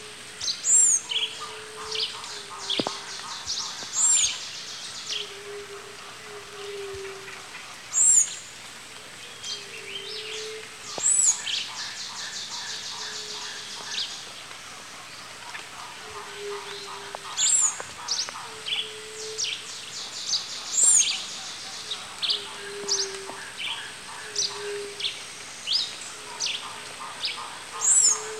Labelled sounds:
Yellow-winged Tanager (Thraupis abbas)
- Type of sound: call
- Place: El Naranjo area, San Luis Potosí, Mexico
- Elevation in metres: 200
- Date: 2000-06-06 06:00
- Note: ID certainty 100%. (Archiv. tape 104 side A track 53 seq. A)